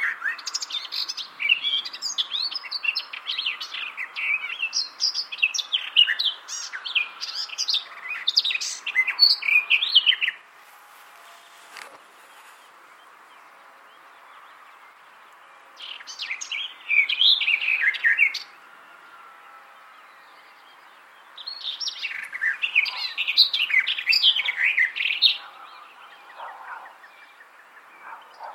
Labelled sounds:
Garden Warbler (Sylvia borin)
- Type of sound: song